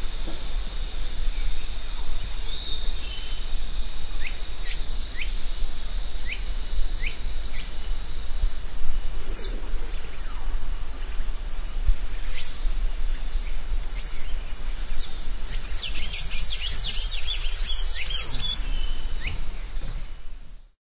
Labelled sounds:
Blue-grey Tanager (Thraupis episcopus)